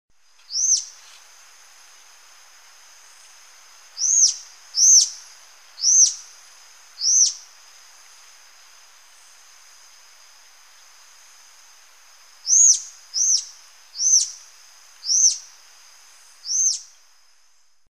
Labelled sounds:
Brown-capped Vireo (Vireo leucophrys)
- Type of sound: call
- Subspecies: josephae
- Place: Pichincha: Mindo area, Ecuador
- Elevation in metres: 1400